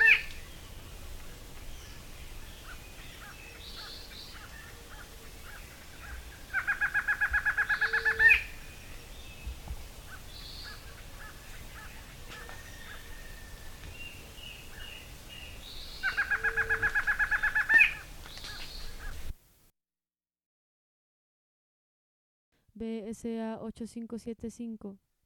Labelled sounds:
Black-crowned Antshrike (Thamnophilus atrinucha)